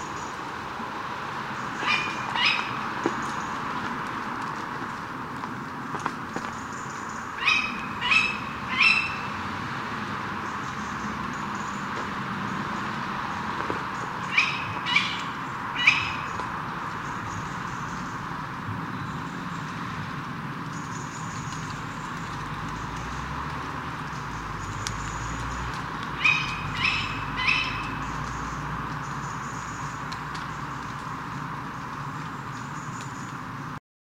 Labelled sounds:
Tawny Owl (Strix aluco)
- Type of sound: call